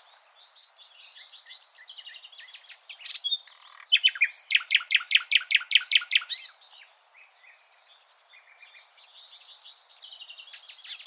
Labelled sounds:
Common Nightingale (Luscinia megarhynchos)
- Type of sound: song